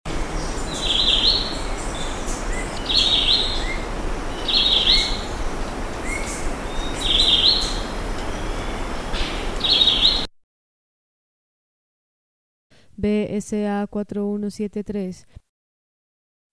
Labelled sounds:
Brown-capped Vireo (Vireo leucophrys)